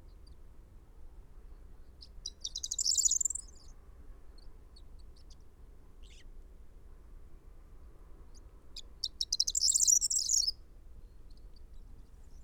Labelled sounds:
Corn Bunting (Emberiza calandra)
- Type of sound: call